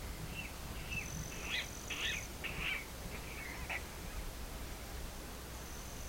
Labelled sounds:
Water Rail (Rallus aquaticus)
- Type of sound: call
- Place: Al-Ahsa, Eastern Province, Saudi Arabia
- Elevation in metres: 100
- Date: 2020-11-20 09:00
- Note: Two birds responding to imitation